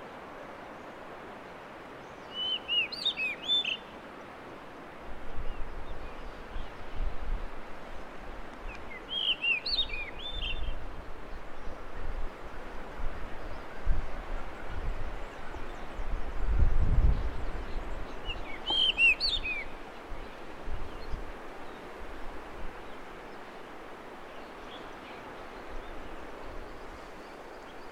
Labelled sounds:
Cape Rock Thrush (Monticola rupestris)
- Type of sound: song